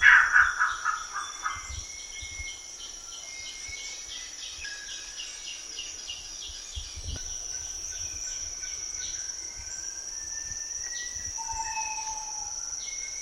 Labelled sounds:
Malayan Peacock-Pheasant (Polyplectron malacense)
- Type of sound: song